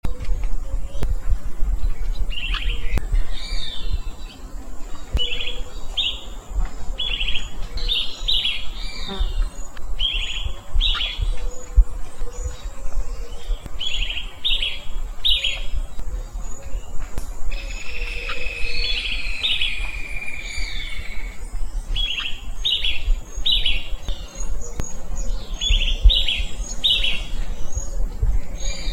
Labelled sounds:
Yellow-throated Flycatcher (Conopias parvus)
- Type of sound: song
- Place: Route de Guatemala (Kourou), French Guiana
- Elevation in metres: 10
- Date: 2013-10-14 08:00